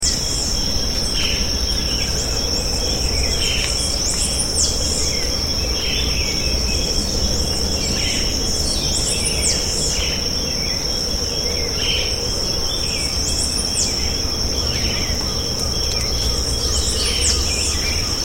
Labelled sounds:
Boat-billed Flycatcher (Megarynchus pitangua)
- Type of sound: song
- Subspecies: pitangua
- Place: Paragominas, PA, Brazil, Bacia 423
- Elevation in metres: 423
- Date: 2010-11-03 05:53